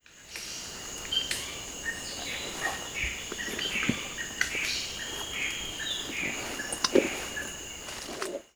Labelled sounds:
Grey Antbird (Cercomacra cinerascens)
- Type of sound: song
- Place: Fredberg proper approach trail, Sipaliwini, Suriname
- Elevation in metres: 130
- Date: 2023-02-27 08:00